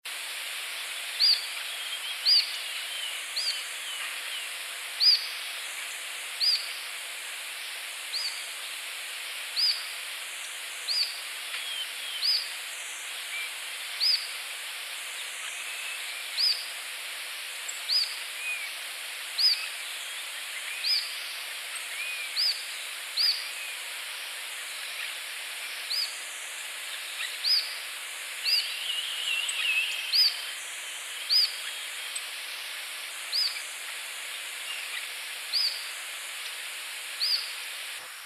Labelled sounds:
Rough-legged Tyrannulet (Phyllomyias burmeisteri)
- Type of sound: call, song
- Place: Parque Nacional de Itatiaia, Itatiaia, Rio de Janeiro, Brazil
- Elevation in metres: 1000
- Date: 1995-07-16 10:40
- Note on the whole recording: DCB 086-9B